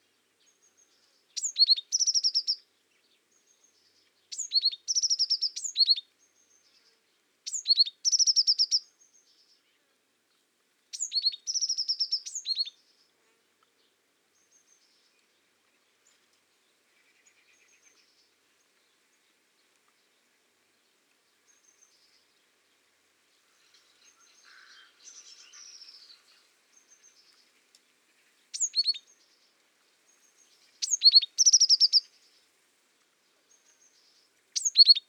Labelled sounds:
Azure Tit (Cyanistes cyanus)